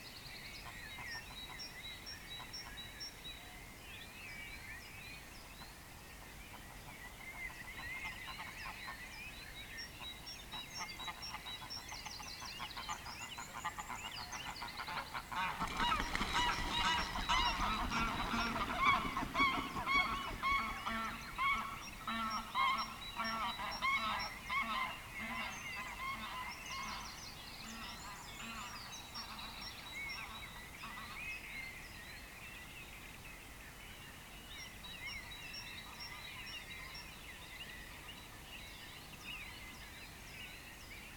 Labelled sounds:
Greylag Goose (Anser anser)
- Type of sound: call, flight call
- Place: Tobermory, Argyll and Bute, United Kingdom
- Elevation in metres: 0
- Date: 2015-04-17 06:16
- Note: Greylag goose calls ... not filtered ... open lavaliers on T bar ... time edited from longer recording